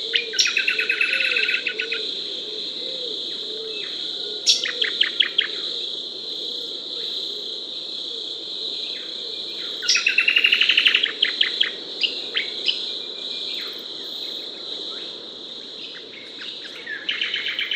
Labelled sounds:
Grey-eared Honeyeater (Lichmera incana)
- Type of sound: song